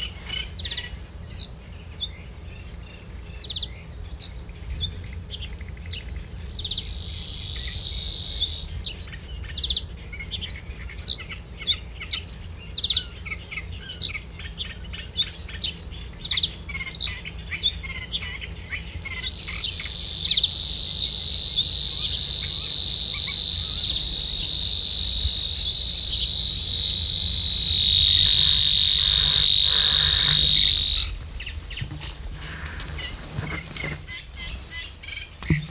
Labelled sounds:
Savi's Warbler (Locustella luscinioides)
- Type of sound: song